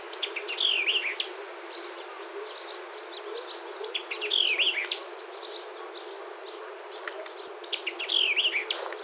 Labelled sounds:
White-eyed Vireo (Vireo griseus)
- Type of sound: song
- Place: Fort Rosecrans National Cemetery, United States
- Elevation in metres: 100
- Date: 2012-08-18 09:00